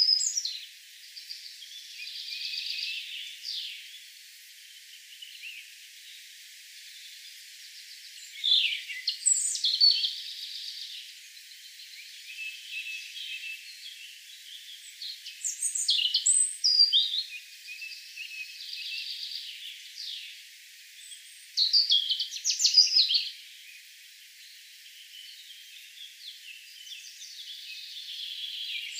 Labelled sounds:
European Robin (Erithacus rubecula)
- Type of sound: song